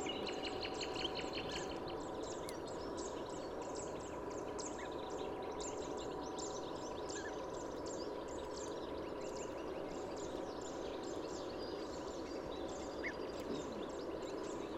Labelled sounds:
Great Tit (Parus major)
- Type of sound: song